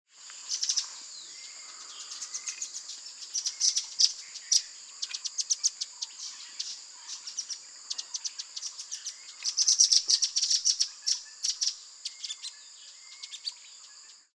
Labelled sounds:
Velvet-fronted Nuthatch (Sitta frontalis)